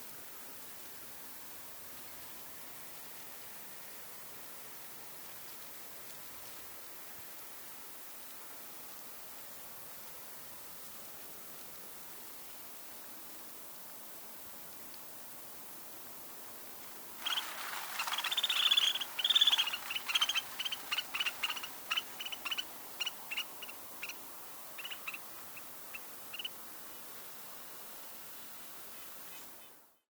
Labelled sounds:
Snow Bunting (Plectrophenax nivalis)